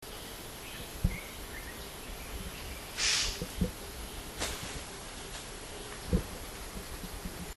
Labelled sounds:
Stuhlmann's Starling (Poeoptera stuhlmanni)
- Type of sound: scold
- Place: Mau Forest, Kenya
- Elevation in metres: 2200
- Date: 2011-01-22 10:00
- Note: a single note as a bird dive bombs and dislodges a squirrel, which is then heard crashing through the foliage